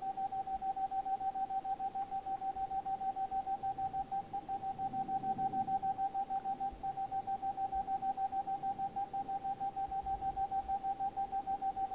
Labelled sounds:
Boreal Owl (Aegolius funereus)